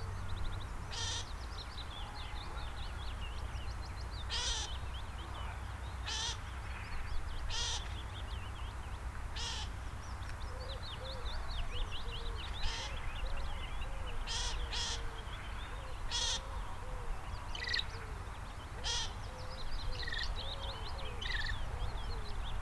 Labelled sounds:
Great Grey Shrike (Lanius excubitor)